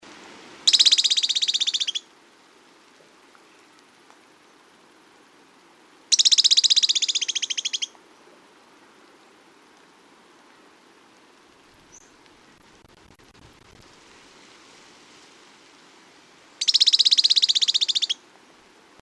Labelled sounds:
Mottle-cheeked Tyrannulet (Phylloscartes ventralis)
- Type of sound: song
- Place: Conceicao de Ibitipoca, MG, Brazil
- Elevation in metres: 1250
- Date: 2001-03-14 13:34
- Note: forest edge near entrance to park